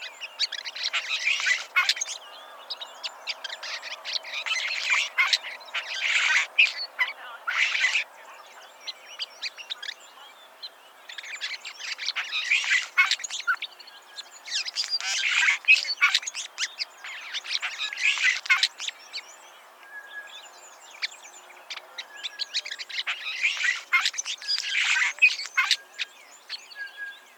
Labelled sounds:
Cape Sugarbird (Promerops cafer)